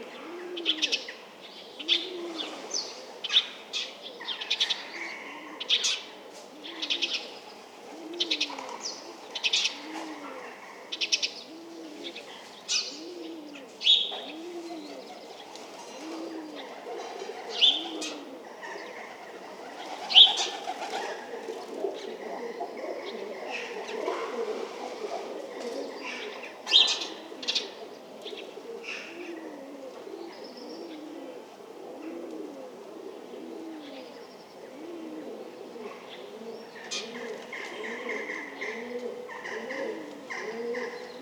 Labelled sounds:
House Sparrow (Passer domesticus)
- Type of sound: call